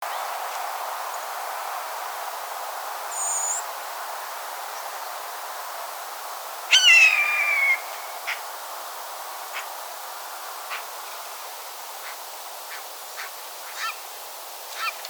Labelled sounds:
Steller's Jay (Cyanocitta stelleri)
- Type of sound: call, imitation
- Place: Camp Polk Meadow Preserve, Sisters, Deschutes County, Oregon, United States
- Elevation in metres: 900
- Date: 2020-02-29 09:24
- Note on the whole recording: Mimicking red-tailed hawk mixed in with normal calls, multiple birds